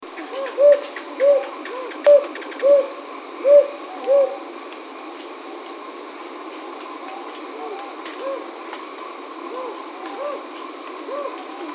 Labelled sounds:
Northern Boobook (Ninox japonica)
- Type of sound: song
- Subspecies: totogo
- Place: Ishigaki, Okinawa Prefecture, Japan
- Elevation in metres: 90
- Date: 2013-06-12 05:04
- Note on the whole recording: Response to playback - the same bird as on XC156338 and presumably its mate both calling